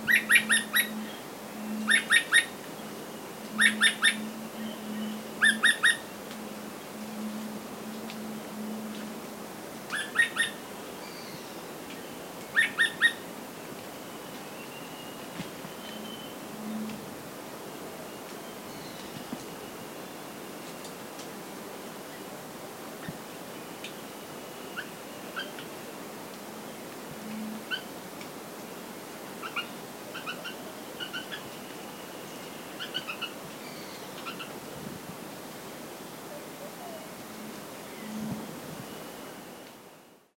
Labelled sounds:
Red-ruffed Fruitcrow (Pyroderus scutatus)
- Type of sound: song